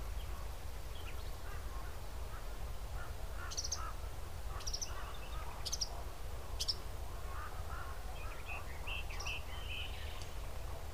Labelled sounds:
Northern Raven (Corvus corax)
- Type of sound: song